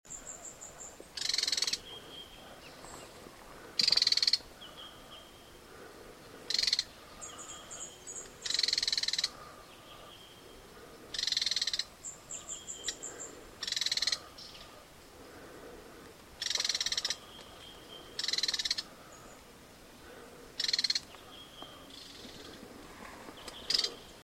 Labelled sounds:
Anjouan Brush Warbler (Nesillas longicaudata)
- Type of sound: call
- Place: Lac Dzialandzee, Comoros
- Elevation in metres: 650
- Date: 2014-12-11 15:30
- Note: Calling in dense ferny undergrowth by the track just as it was getting dark